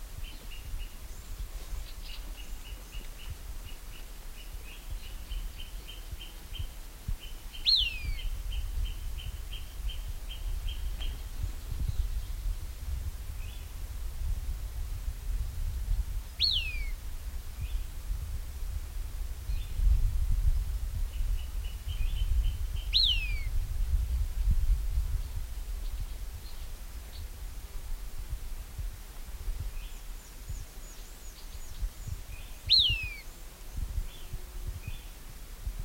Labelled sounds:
Mountain Elaenia (Elaenia frantzii)
- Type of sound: song